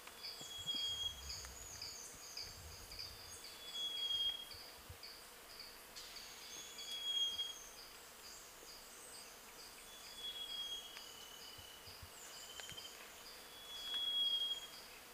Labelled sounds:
Crossley's Vanga (Mystacornis crossleyi)
- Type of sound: song
- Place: Vorondolo, Vatovavy-Fitovinany, Fianarantsoa Province, Madagascar
- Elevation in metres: 1100
- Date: 2023-12-17 06:30